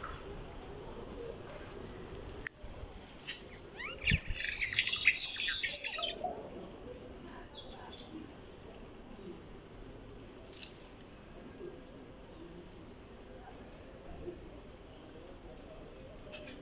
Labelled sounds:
Compact Weaver (Ploceus superciliosus)